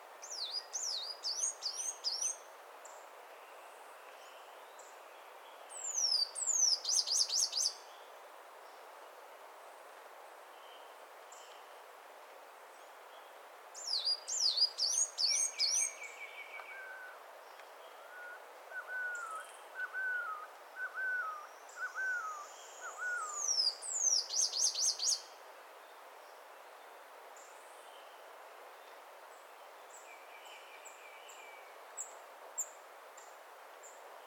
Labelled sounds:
Choco Brushfinch (Atlapetes crassus)
- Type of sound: song
- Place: Nanegalito (near Tandayapa), Distrito Metropolitano de Quito, Pichincha, Ecuador
- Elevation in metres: 1700
- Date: 2023-09-12 06:30